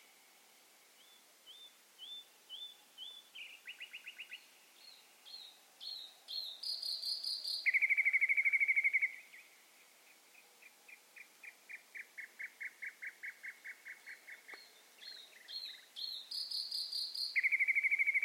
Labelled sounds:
Common Nightingale (Luscinia megarhynchos)
- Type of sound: song